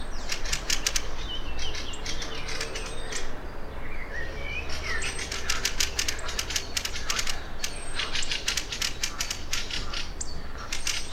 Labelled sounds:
Fieldfare (Turdus pilaris)
- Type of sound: alarm call, attack
- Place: Bukowsko, Gmina Bukowsko, sanocki, Województwo podkarpackie, Poland
- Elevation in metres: 400
- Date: 2018-05-08 11:30
- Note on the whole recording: 4 ex. near the nest, sometimes with food in beak